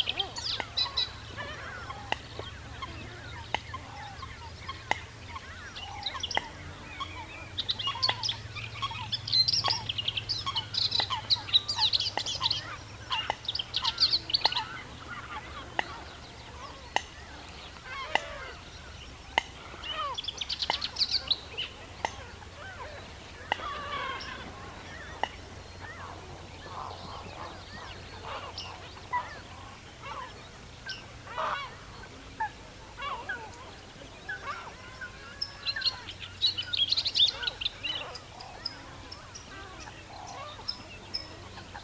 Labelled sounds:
Moustached Warbler (Acrocephalus melanopogon)
- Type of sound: song